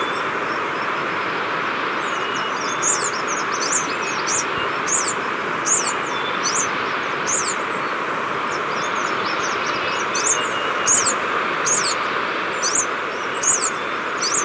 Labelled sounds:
Rufous-chested Tanager (Thlypopsis ornata)
- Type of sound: dawn song